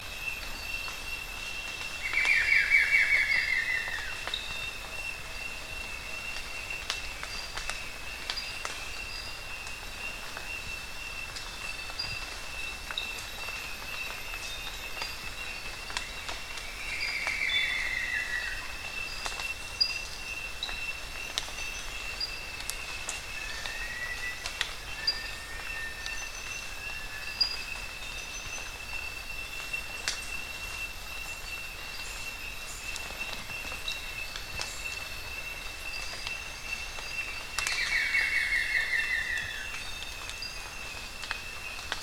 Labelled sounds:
Amazonian Barred Woodcreeper (Dendrocolaptes certhia)
- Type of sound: song
- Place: Rio Cristalino Jungle Lodge, Mato Grosso, Brazil
- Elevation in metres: 200
- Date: 2005-07-21 05:40
- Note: ID certainty 90%. (Archiv. tape 371 side B track 46 seq. A)